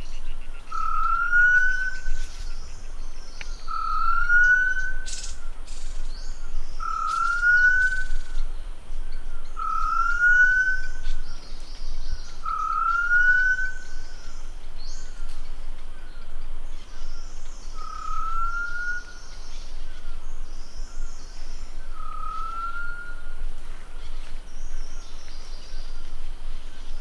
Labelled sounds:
Chestnut-breasted Partridge (Arborophila mandellii)
- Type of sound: call